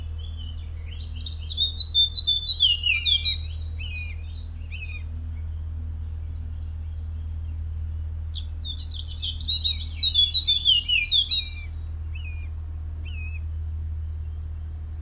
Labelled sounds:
Eurasian Blackcap (Sylvia atricapilla)
- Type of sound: song
- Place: Pergine Valsugana (near Vigalzano), Provincia di Trento, Trentino-Alto Adige, Italy
- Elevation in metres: 500
- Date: 2018-07-10 06:30